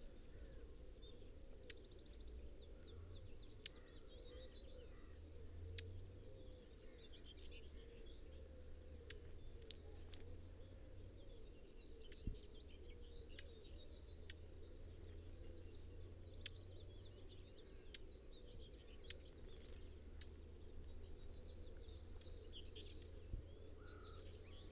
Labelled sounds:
Lesser Whitethroat (Curruca curruca)
- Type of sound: call